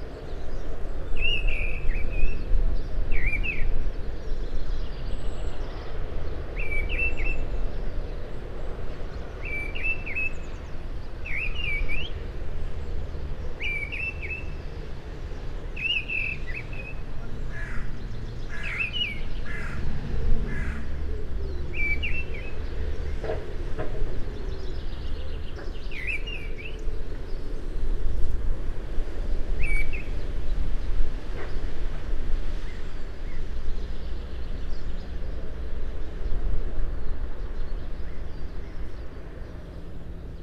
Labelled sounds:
Mistle Thrush (Turdus viscivorus)
- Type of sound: song